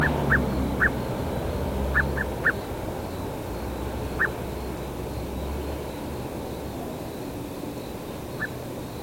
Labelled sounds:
Common Poorwill (Phalaenoptilus nuttallii)
- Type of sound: call
- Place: East Loma Alta Drive, Altadena, Los Angeles County, California, United States
- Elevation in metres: 460
- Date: 2015-11-06 18:51
- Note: Recorded on a steep, sparsely-vegetated south-facing slope as the bird was flying out from a perch, presumably to chase bugs. Equipment: Olympus LS-10S, Sennheiser ME62 microphone, and a Telinga 22 inch dish. Modifications to the file: cropped